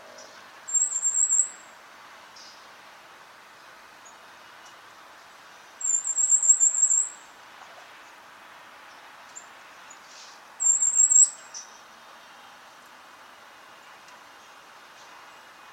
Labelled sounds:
Common Firecrest (Regulus ignicapilla)